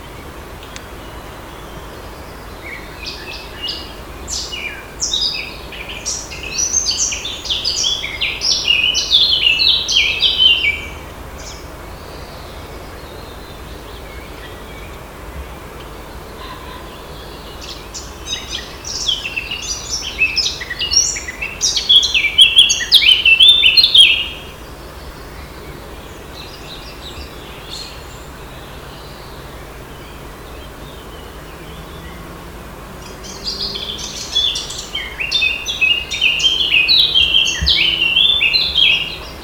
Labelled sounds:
Garden Warbler (Sylvia borin)
- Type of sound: song